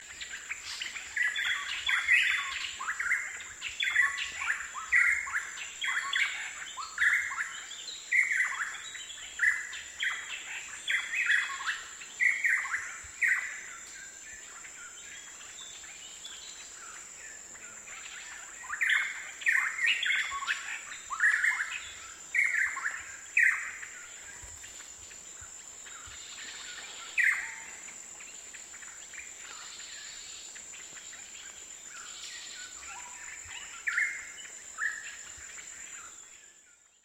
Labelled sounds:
Shining Drongo (Dicrurus atripennis)
- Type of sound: song
- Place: Parc National de la Forêt de Taï, Ivory Coast
- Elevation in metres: 130
- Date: 2018-04-15 09:45
- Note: Varied song including imitations (Loriot in particular). Same bird as in XC411796